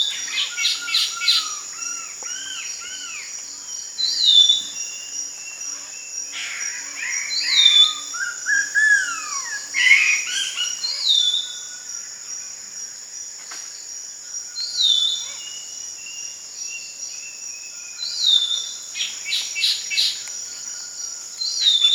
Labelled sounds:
Bornean Bristlehead (Pityriasis gymnocephala)
- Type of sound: song
- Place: My Nature Resort, Sepilok, Malaysia
- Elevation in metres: 40
- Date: 2018-02-18 07:00